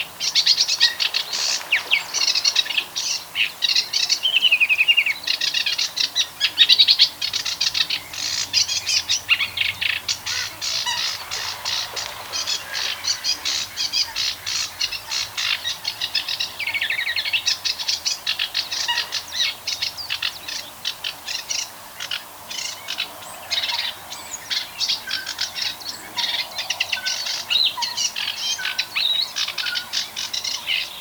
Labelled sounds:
Moustached Warbler (Acrocephalus melanopogon)
- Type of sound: song